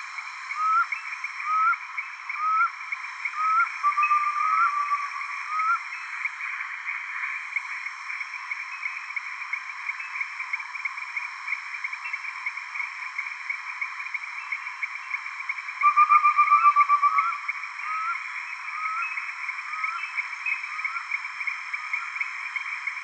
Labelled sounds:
Amazonian Pygmy Owl (Glaucidium hardyi)
- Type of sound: song